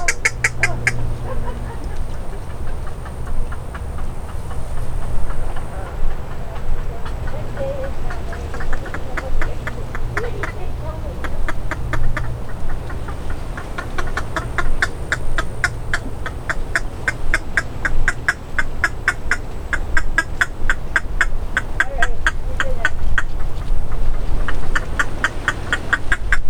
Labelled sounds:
Green Heron (Butorides virescens)
- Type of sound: call